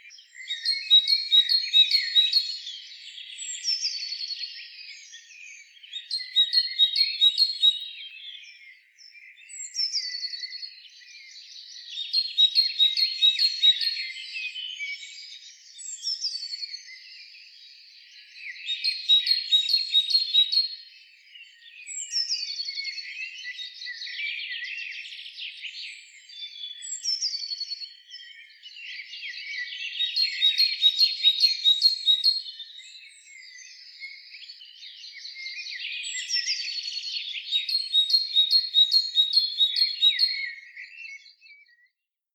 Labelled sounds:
Great Tit (Parus major)
- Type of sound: song